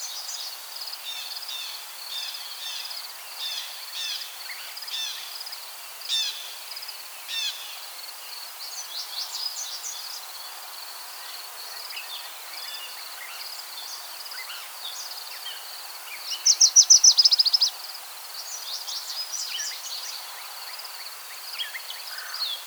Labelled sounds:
Wilson's Warbler (Cardellina pusilla)